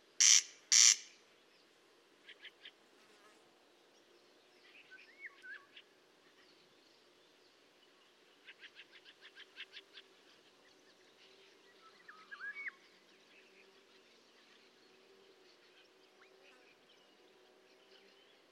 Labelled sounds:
Corn Crake (Crex crex)
- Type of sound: song